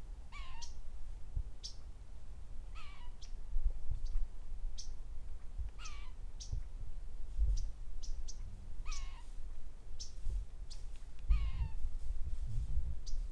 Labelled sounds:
Red-naped Sapsucker (Sphyrapicus nuchalis)
- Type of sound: alarm call